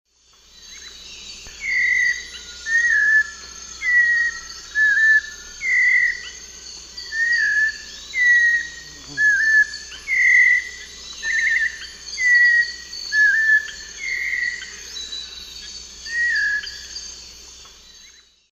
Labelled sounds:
White-necked Thrush (Turdus albicollis)
- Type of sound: song
- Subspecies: spodiolaemus
- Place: Sucumbíos: 'La Selva Jungle Lodge', n bank Río Napo, Ecuador
- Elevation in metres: 220